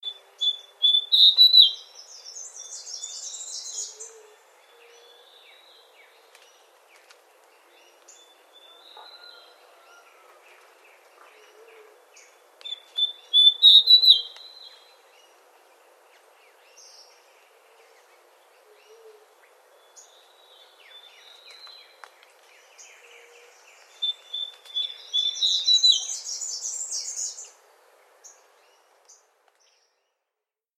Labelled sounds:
Grey-and-gold Warbler (Myiothlypis fraseri)
- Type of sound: song
- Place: Vilcabamba, Loja, Ecuador
- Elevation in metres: 1600
- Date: 2014-12-11 07:00